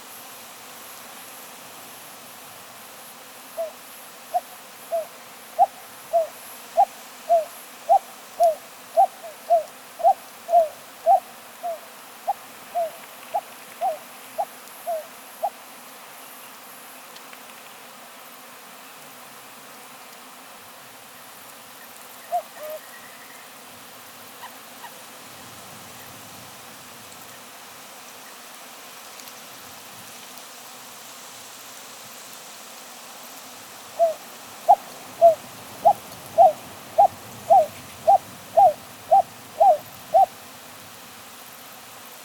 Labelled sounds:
Bar-shouldered Dove (Geopelia humeralis)
- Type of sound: call
- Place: Nombinnie Nature Reserve, Euabalong, New South Wales, Australia
- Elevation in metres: 160
- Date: 2021-12-16 19:30
- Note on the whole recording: Pair involved in bowing display. Either a courtship or an aggressive display. No actual aggression such as wing strikes observed, just bowing display